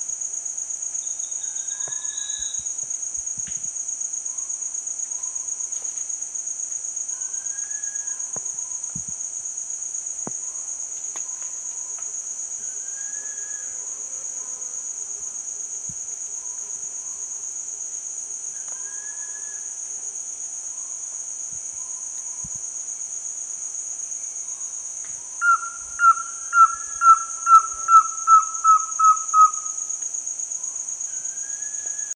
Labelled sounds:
Rusty-belted Tapaculo (Liosceles thoracicus)
- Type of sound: song